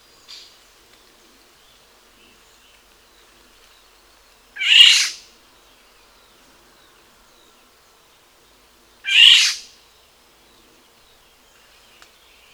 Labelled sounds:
Eurasian Golden Oriole (Oriolus oriolus)